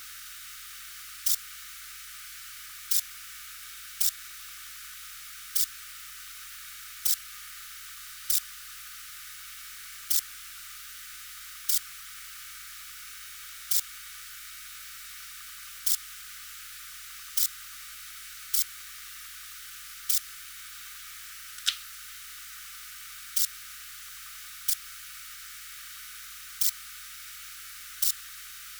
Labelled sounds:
Maquis Bush-cricket (Rhacocleis silvestrii)
- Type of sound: calling song